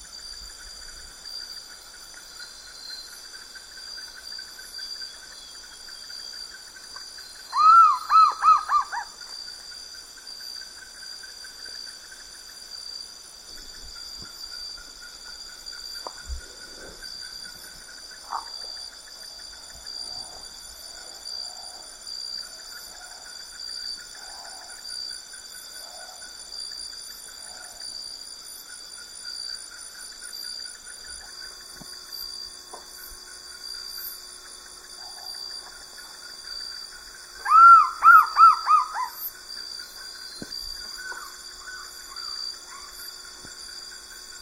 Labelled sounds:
Moluccan Owlet-nightjar (Aegotheles crinifrons)